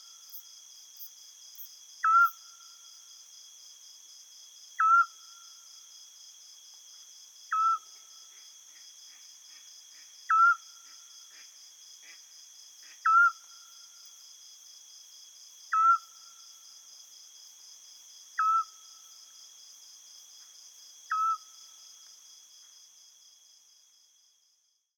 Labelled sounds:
Eurasian Scops Owl (Otus scops)
- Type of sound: song